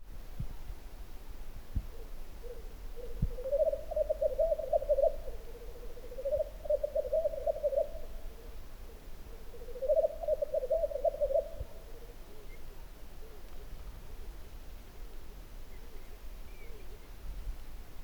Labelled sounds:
Black Grouse (Lyrurus tetrix)
- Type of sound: song
- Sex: male
- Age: adult
- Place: Uppsala, Uppsala län, Sweden
- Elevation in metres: 60
- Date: 2021-03-13 07:00